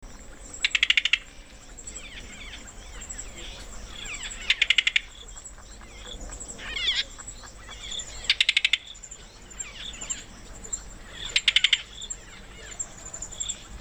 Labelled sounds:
Yellow-crowned Gonolek (Laniarius barbarus)
- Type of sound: song
- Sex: female
- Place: Kaffrine, Senegal
- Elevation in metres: 10
- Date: 2007-02-03 17:30